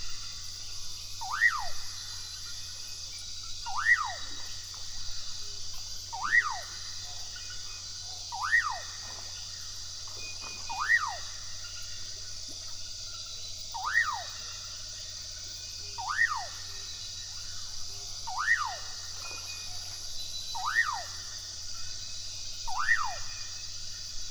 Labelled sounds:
Pauraque (Nyctidromus albicollis)
- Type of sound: song